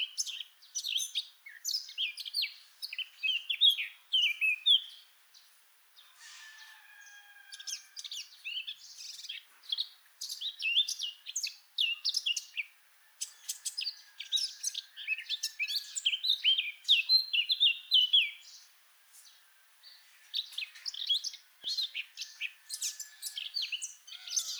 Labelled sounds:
Eurasian Blackcap (Sylvia atricapilla)
- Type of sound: song